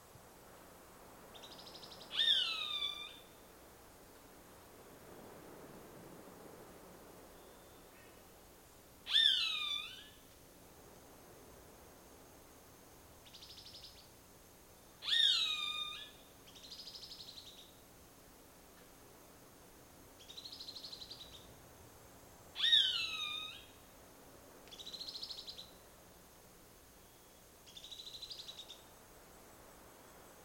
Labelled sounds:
Roadside Hawk (Rupornis magnirostris)
- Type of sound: song
- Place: Reserva Natural San Pedro, Buenaventura, Valle del Cauca, Colombia
- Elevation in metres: 50
- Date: 2009-05-29 15:00
- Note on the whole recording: OHM062A 0116. Un individuo perchado en la copa de un árbol en borde de bosque